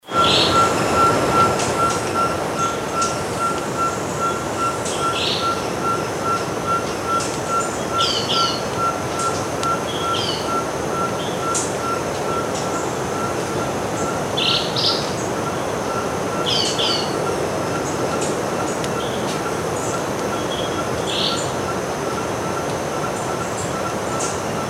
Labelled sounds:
Cloud-forest Pygmy Owl (Glaucidium nubicola)
- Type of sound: song
- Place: Pichincha: ridge between Río Mindo and Río Nambillo, 3 km SE Mindo, Ecuador
- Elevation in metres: 1600
- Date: 1995-12-04 8:00